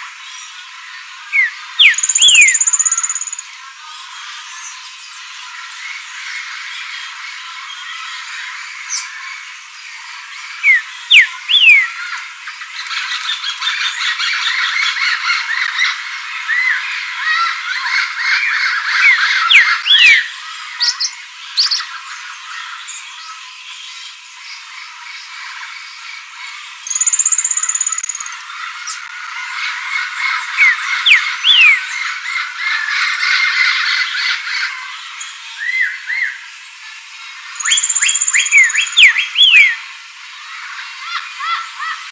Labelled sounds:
Olivaceous Piculet (Picumnus olivaceus)
- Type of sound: song